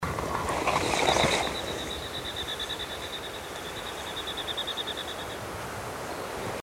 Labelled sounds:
Paramillo Tapaculo (Scytalopus canus)
- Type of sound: song
- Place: Antioquia: Páramo de Frontino camp 1, Colombia
- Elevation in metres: 3400
- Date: 2004-08-12 6:00
- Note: Tape ref. B 380